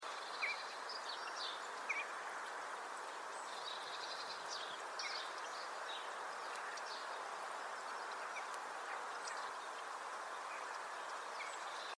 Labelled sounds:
Spotted Redshank (Tringa erythropus)
- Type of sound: flight call
- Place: Brederolaan, Eindhoven, Noord-Brabant, Netherlands
- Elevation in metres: 20
- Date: 2023-01-23 09:27
- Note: The bird did not call long enough because it was in flight